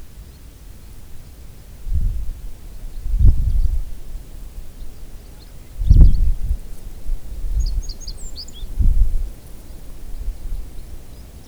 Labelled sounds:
Japanese Reed Bunting (Emberiza yessoensis)
- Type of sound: song